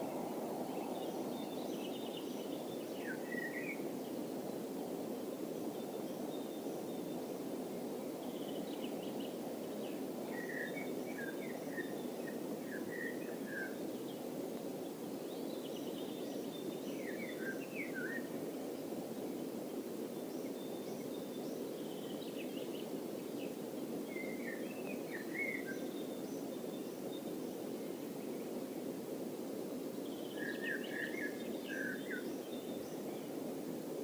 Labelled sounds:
Common Blackbird (Turdus merula)
- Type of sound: song